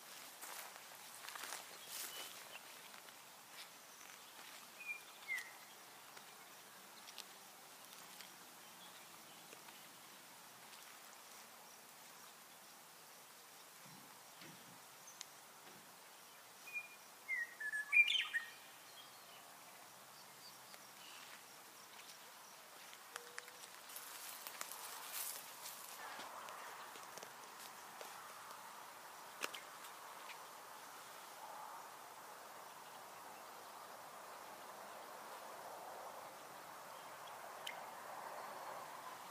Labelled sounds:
Western Meadowlark (Sturnella neglecta)